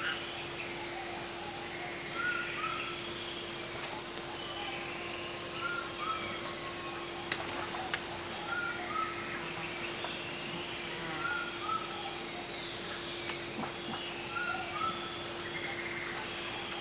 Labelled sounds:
Large-headed Flatbill (Ramphotrigon megacephalum)
- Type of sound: call